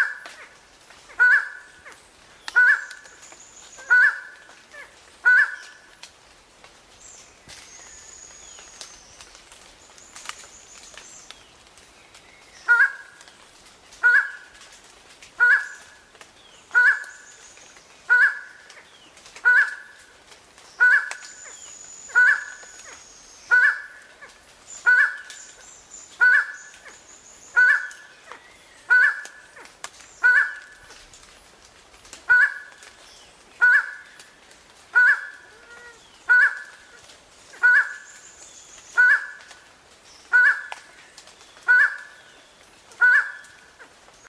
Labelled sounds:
Highland Tinamou (Nothocercus bonapartei)
- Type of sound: song